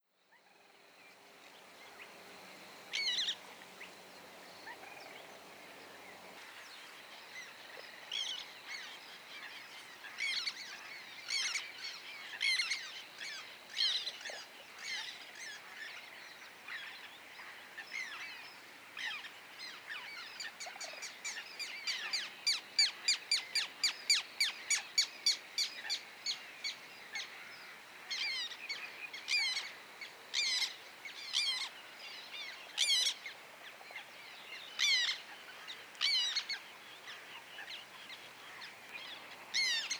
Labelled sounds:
Black Tern (Chlidonias niger)
- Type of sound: alarm call, call, flight call
- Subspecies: niger
- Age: adult
- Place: Aardlapalu, Kastre Rural Municipality, Tartu maakond, Estonia
- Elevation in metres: 30
- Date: 2020-07-07 06:00
- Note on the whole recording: Long recording nearby a breeding colony showing a nice selection of the species repertoire. HPF applied